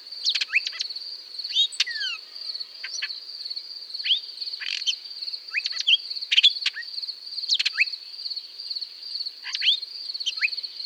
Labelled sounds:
Hooded Oriole (Icterus cucullatus)